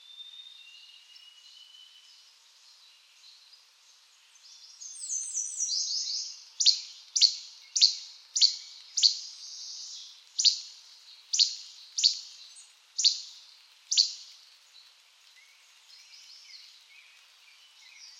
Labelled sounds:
Least Flycatcher (Empidonax minimus)
- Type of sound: song